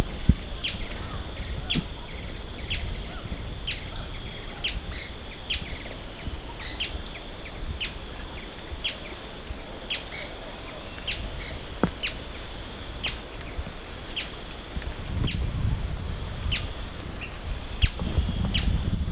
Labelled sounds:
Violet-fronted Brilliant (Heliodoxa leadbeateri)
- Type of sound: flight call
- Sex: male
- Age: adult
- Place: Plataforma, San Martin, Peru
- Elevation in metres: 1600
- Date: 2022-11-10 07:00